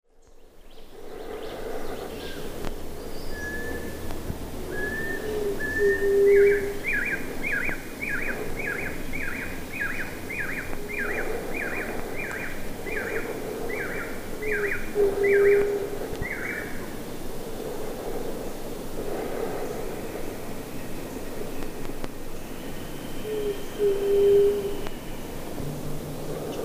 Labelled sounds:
Singing Quail (Dactylortyx thoracicus)
- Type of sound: song
- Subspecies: thoracicus
- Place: paraiso azul, Guatemala
- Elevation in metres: 1700
- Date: 2010-11-26 06:00